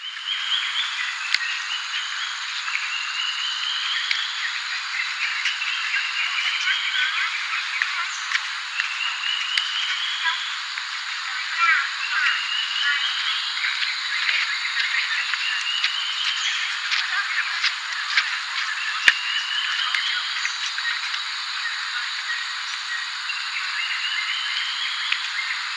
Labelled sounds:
Square-tailed Drongo-Cuckoo (Surniculus lugubris)